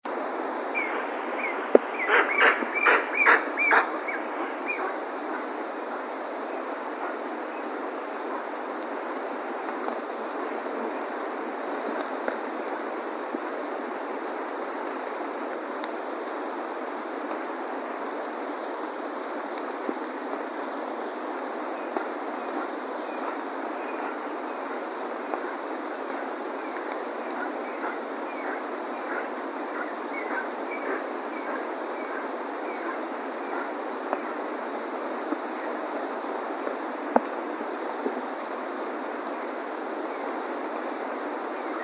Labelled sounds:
Red-faced Guan (Penelope dabbenei)
- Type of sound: call
- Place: La Pajcha, Santa Cruz dept, Bolivia
- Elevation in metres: 1750
- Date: 1999-08-13 08:40
- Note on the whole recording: Alarm calls from one of two birds about 7m up in trees along creek valley with grassy slopes above. Light rain. One of these birds was collected (LSU). This is apparently the northernmost locality for the species